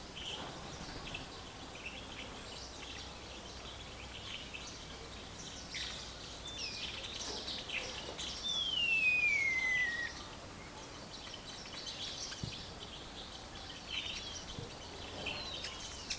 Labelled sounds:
Common Starling (Sturnus vulgaris)